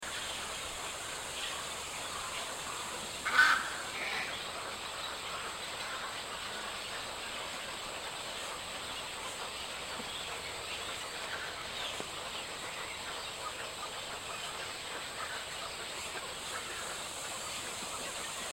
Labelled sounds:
Eastern Cattle Egret (Bubulcus coromandus)
- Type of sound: call
- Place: Tweed Heads South, New South Wales, Australia
- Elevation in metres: 0
- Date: 2014-12-31 11:00
- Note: Sounds from a large rookery in trees beside a wetland. Most of the nests contained a single fluffy juvenile